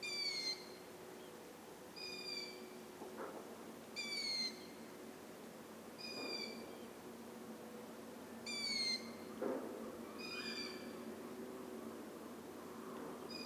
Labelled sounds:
Long-eared Owl (Asio otus)